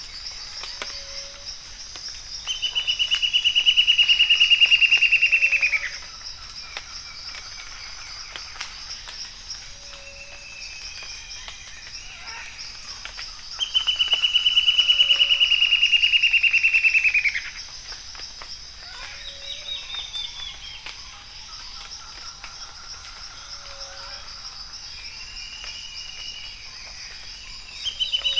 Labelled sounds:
White-browed Antbird (Myrmoborus leucophrys)
- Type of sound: song
- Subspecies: leucophrys
- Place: Carajás, Salobo area, Pará, Brazil
- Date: 2005-01-19 06:30
- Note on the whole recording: ID certainty 100%. (Archiv. tape 355 side B track 23 seq. A)